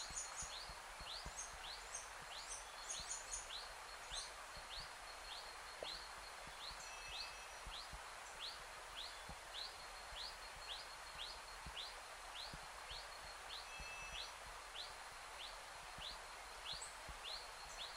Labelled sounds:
Sickle-winged Guan (Chamaepetes goudotii)
- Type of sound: alarm call